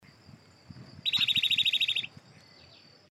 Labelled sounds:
Unicolored Blackbird (Agelasticus cyanopus)
- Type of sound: song
- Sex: male
- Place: Rio Branco, Itanhaém, São Paulo, Brazil
- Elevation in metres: 10
- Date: 2016-12-15 11:00